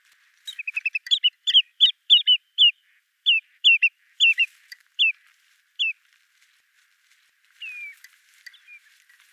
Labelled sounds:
Common Redshank (Tringa totanus)
- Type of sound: alarm call
- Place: Castiglione della Pescaia, Provincia di Grosseto, Toscana, Italy
- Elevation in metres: 0
- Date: 2013-11-19 10:00